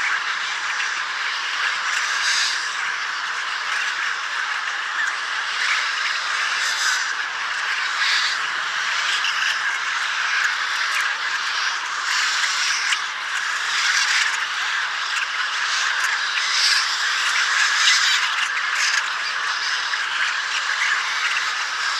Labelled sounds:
Yellow-headed Blackbird (Xanthocephalus xanthocephalus)
- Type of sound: call